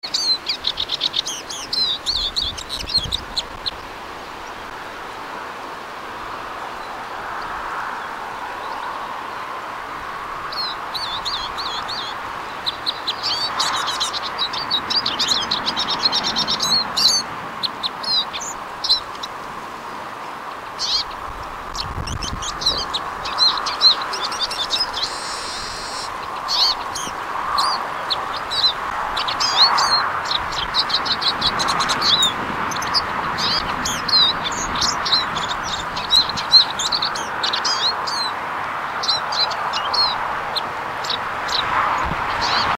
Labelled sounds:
Eurasian Siskin (Spinus spinus)
- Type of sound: song
- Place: Vane Farm RSPB, Perth and Kinross, Scotland, United Kingdom
- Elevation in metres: 130
- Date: 2013-05-10 18:00